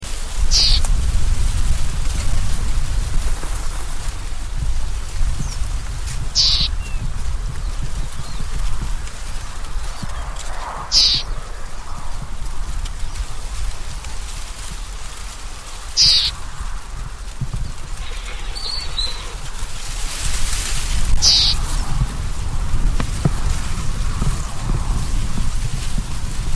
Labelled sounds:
Grass Wren (Cistothorus platensis)
- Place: Ribeirão Cristal, Cristalina-Goiás, Brazil
- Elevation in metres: 1020
- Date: 2009-06-11 14:45
- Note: Filhote no ninho - pais ausentes